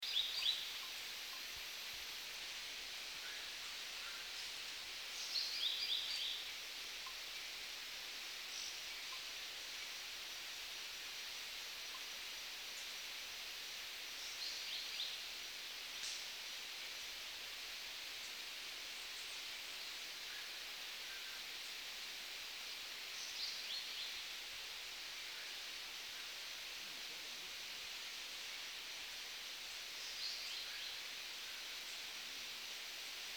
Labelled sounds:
Yellow-green Grosbeak (Caryothraustes canadensis)
- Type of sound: call
- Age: adult
- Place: APA Alto Iguaçu, ReBio Tinguá, Xerém, Duque de Caxias, RJ, Brazil
- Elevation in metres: 60
- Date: 2020-11-06 10:18